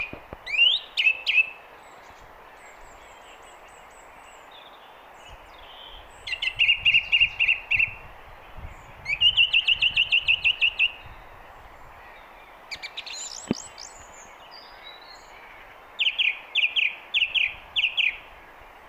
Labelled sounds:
Song Thrush (Turdus philomelos)
- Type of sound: song
- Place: Burgess Field, Oxfordshire, England, United Kingdom
- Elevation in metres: 60
- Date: 2021-02-23 6:56
- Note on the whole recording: Comments: None. Recording modifications: No edits. Recorded using Olympus LS-P1. Habitat (inc. vegetation and level): Regenerating woodland next to flooded grassland. Bird perched atop a short (<5m) tree. Behaviour: Singing while perched still. Sex (with ID cues): None. Weather and other conditions: Partly cloudy morning, quite windy. Comments on other birds: None